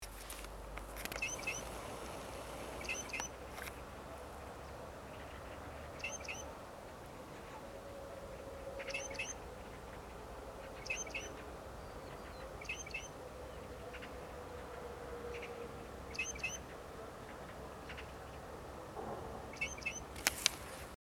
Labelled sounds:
Chinese Grey Shrike (Lanius sphenocercus)
- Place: Dalian, China
- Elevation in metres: 20
- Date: 2011-03-19